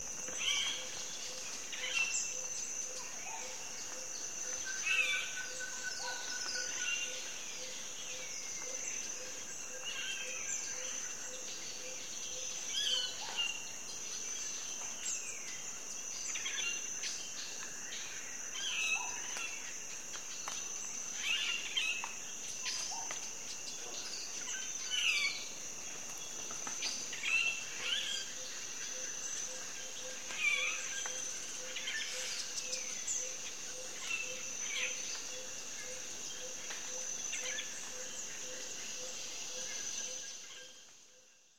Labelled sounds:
Copper-tailed Starling (Hylopsar cupreocauda)
- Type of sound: call
- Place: Forêt classée de Yapo, Lagunes District, Ivory Coast
- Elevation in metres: 70
- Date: 2020-01-17 08:30
- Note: About 10 birds perched on top of one of the few remaining tall trees in this degraded secondary forest